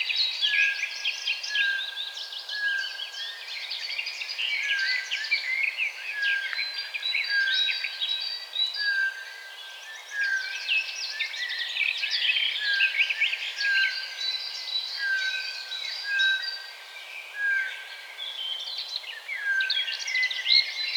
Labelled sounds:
Eurasian Jay (Garrulus glandarius)
- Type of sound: call, imitation
- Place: Offenbach (near Langen), Darmstadt, Hessen, Germany
- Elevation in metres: 130
- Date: 2024-04-28 09:00